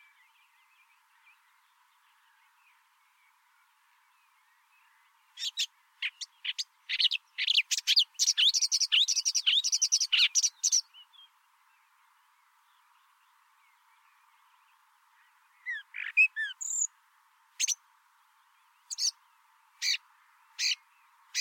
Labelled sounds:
Marsh Warbler (Acrocephalus palustris)
- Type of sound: song